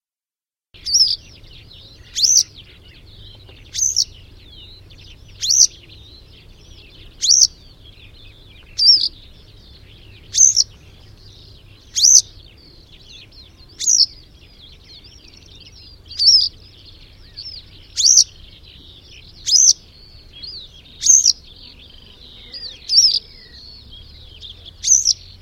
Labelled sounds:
Western Yellow Wagtail (Motacilla flava)
- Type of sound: call
- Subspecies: feldegg
- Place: Luleburgaz, Turkey
- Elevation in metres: 80
- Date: 2010-06-04 09:19
- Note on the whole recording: The male on the breeding place